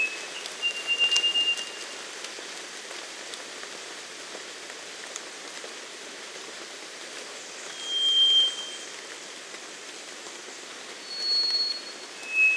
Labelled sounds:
Rufous-throated Solitaire (Myadestes genibarbis)
- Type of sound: song